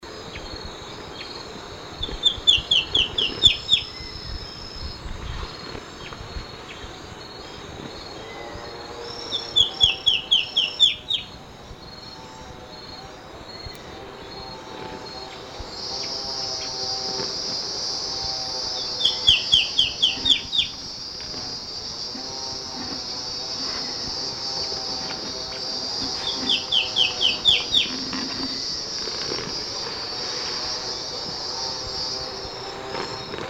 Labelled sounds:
Stub-tailed Antbird (Sipia berlepschi)
- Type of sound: song
- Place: Esmeraldas: 18.5 road km NNW Alto Tambo, Ecuador
- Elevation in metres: 450
- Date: 1992-02-13